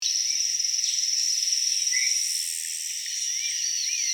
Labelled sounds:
Esmeraldas Woodstar (Chaetocercus berlepschi)
- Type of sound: wing noise
- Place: Ayampe, Manabi, Ecuador
- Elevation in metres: 50
- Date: 2008-01-16 07:10
- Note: wing noise from a bird visiting a patch of flowers